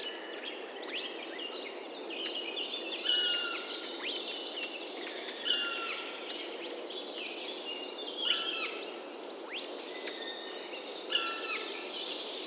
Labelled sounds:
Black Woodpecker (Dryocopus martius)
- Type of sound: call